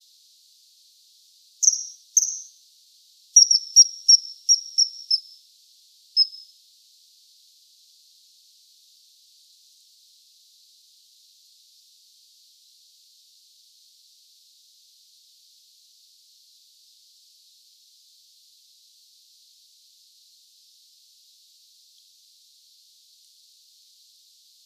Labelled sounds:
Common Kingfisher (Alcedo atthis)
- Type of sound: call, flight call
- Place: Augsburg, Lech km 47, 0--km 50, 4, Germany
- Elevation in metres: 500
- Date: 2013-10-01 08:00
- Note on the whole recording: bird at 0:01 and 1:08 min. --in a backwater of river Lech km: 50,3 -....sound was trapped